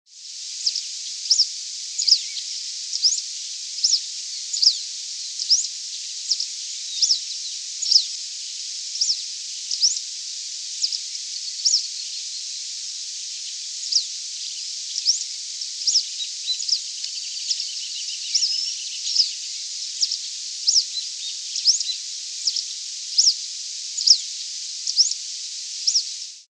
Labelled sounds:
Cinereous Warbling Finch (Microspingus cinereus)
- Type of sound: song
- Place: Establecimiento Los Picasos, Tres Marias, Formosa, Argentina
- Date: 2005-12-01